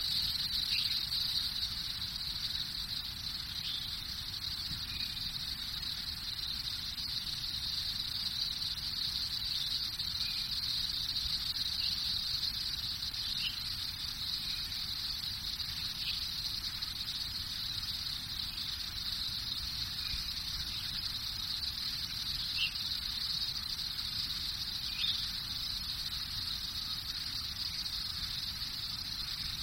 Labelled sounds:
Bornean Leafbird (Chloropsis kinabaluensis)
- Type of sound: song
- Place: Rafflesia Information Centre, Crocker Range, Sabah, Borneo, Malaysia
- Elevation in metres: 1400
- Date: 2015-04-06 10:30